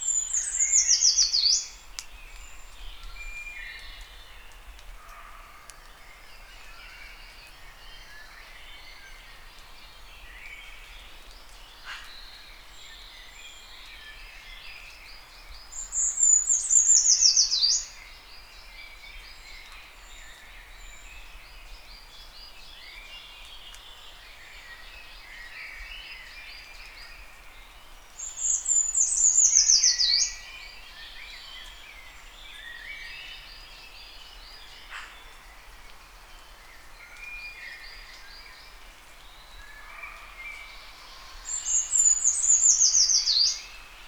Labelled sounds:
Eurasian Treecreeper (Certhia familiaris)